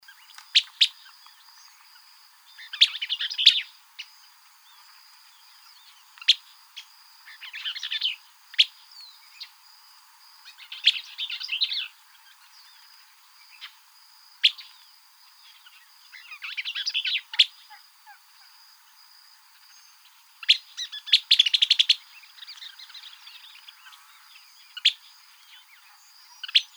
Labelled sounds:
Western Kingbird (Tyrannus verticalis)
- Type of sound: call
- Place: Rodeo, Hidalgo County, New Mexico, United States
- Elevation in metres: 1200
- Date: 2010-07-18 07:40
- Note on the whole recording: variety of calls as pair of Western Kingbirds was mobbing a Great-tailed Grackle